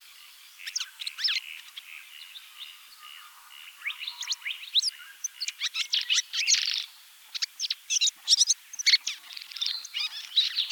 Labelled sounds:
Welcome Swallow (Hirundo neoxena)
- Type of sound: insect calls, song
- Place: Glen Davis, New South Wales, Australia
- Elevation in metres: 280
- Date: 2016-10-29 07:00
- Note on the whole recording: Perched bird calling